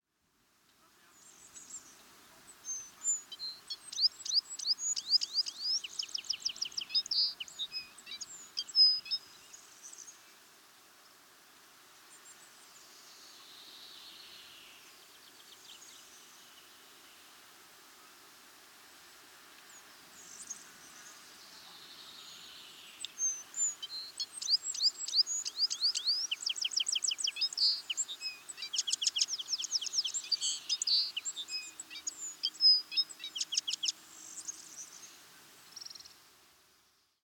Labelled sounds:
Corsican Finch (Carduelis corsicana)
- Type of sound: song
- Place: Arrondissement de Corte (near Albertacce), Haute-Corse, Corse, France
- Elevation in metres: 1400
- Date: 2021-06-26 19:00